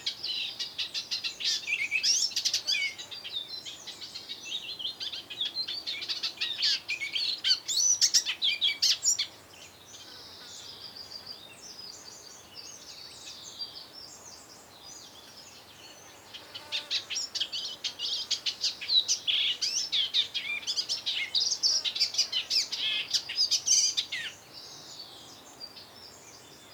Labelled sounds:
Western Olivaceous Warbler (Iduna opaca)
- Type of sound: song